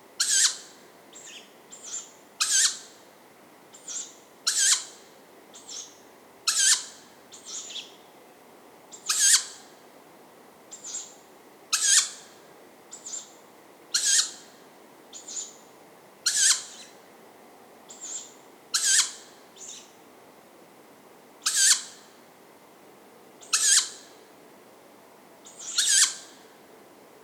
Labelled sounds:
Tawny Owl (Strix aluco)
- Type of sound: begging call